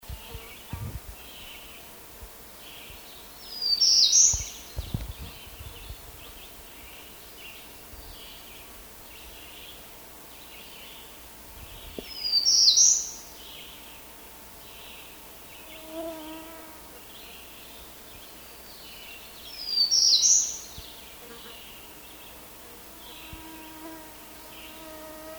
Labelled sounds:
Black-throated Blue Warbler (Setophaga caerulescens)
- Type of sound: song
- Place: Dysart and Others (near Harcourt), Haliburton County, Ontario, Canada
- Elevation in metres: 460
- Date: 2013-07-05 08:30
- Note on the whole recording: This bird was a hybrid warbler, which based on plumage appears to be a Black-throated Blue x Magnolia hybrid. The bird appeared to be in its first spring based on wear and state of primaries. It was at times attacked by a male Black-throated Blue Warbler; it was ignored by nearby Black-throated Green Warblers. Photos were obtained of the individual